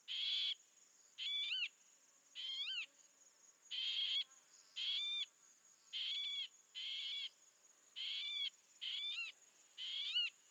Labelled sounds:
Chinese Grassbird (Graminicola striatus)
- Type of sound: call
- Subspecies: sinicus
- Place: Robin's Nest, New Territories, Hong Kong, China
- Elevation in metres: 460
- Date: 2010-05-18 08:30
- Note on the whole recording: Two in dense tall grass. 12dB HP 700Hz